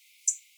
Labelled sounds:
Orange-crowned Warbler (Leiothlypis celata)
- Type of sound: call
- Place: Laughlin, NV: Harrah's-Beachfront, United States
- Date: 2012-01-26 07:31